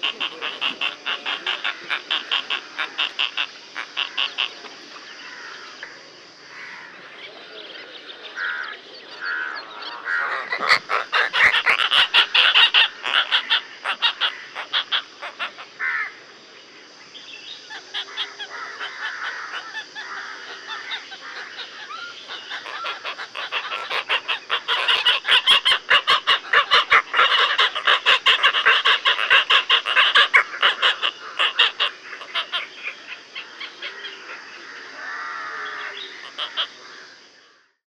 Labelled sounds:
Asian Openbill (Anastomus oscitans)
- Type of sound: call